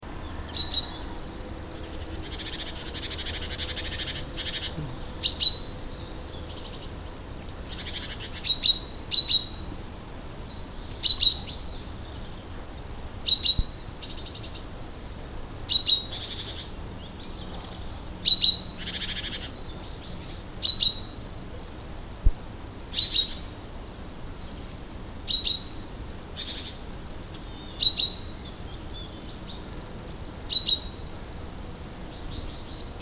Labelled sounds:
Great Tit (Parus major)
- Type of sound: call
- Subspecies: major
- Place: Biscarrosse, Landes, Aquitaine, France
- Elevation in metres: 20
- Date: 2013-10-24 11:30
- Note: Two adults Great Tits were foraging on the side of the track in mixed pine/oak/ strawberry trees coastal forest. Our passage on the track is probably the cause of the disturbance, and both birds were calling loudly while flying from branch to branch at mid-level and looking at us